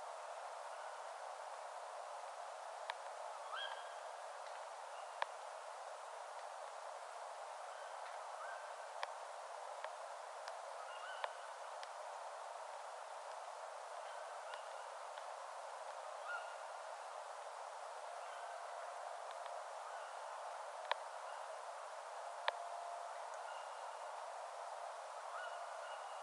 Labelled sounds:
Tawny Owl (Strix aluco)
- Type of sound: call